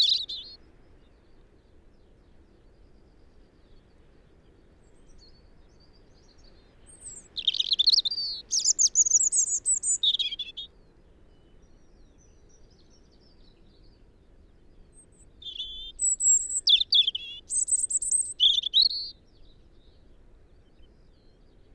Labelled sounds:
European Robin (Erithacus rubecula)
- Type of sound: song